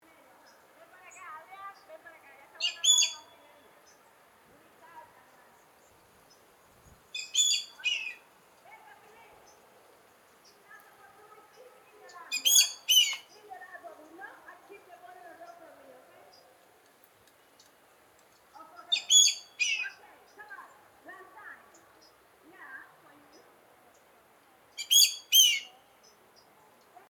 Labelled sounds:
Cuban Black Hawk (Buteogallus gundlachii)
- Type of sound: call
- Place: Ciego de Ávila, Cuba
- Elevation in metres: 0
- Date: 2023-01-20 16:00
- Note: About 15-20m away, amplified human voices in background. A tiny fraction of a second was removed to remove handling noise, high-pass filter and slight noise reduction to minimize background noise. Also amplified